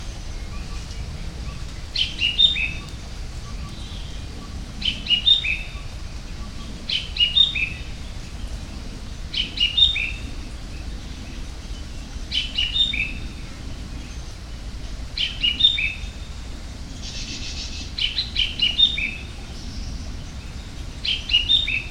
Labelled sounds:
Chestnut Bulbul (Hemixos castanonotus)
- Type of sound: song
- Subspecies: canipennis
- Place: Shangrao, Jiangxi, China
- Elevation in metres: 80
- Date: 2017-04-24 09:30